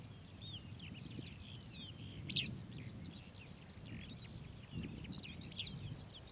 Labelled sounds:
Tawny Pipit (Anthus campestris)
- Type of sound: flight call
- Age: adult
- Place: Gmina Góra (near Radosław), Góra County, Lower Silesian Voivodeship, Poland
- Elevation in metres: 80
- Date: 2023-05-01 08:55
- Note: Small ploughed field adjacent to forest and meadows complex in a small river valley. No edit. The same bird as on XC798127